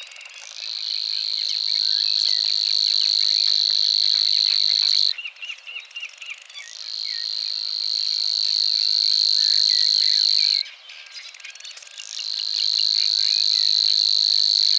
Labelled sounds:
Savi's Warbler (Locustella luscinioides)
- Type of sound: song